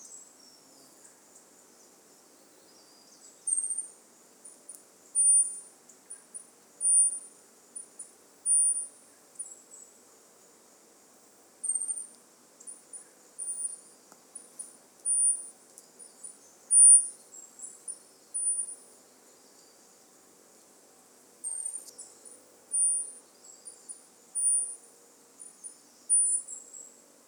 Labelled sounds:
Bornean Stubtail (Urosphena whiteheadi)
- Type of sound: song